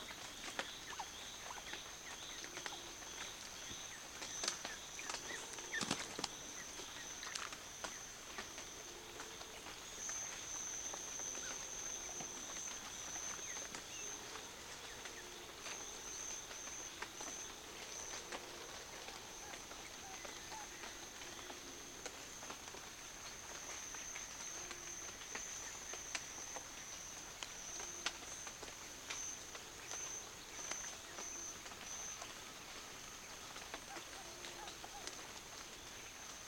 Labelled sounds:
Salvin's Curassow (Mitu salvini)
- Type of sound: call